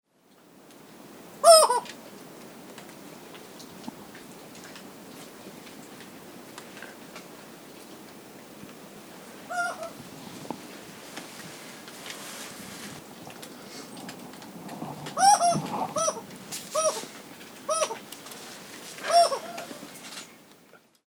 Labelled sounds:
Jocotoco Antpitta (Grallaria ridgelyi)
- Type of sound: song
- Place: Reserva Tapichalaca, Zamora Chinchipe, Ecuador
- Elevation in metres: 2500
- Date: 2016-08-17 07:00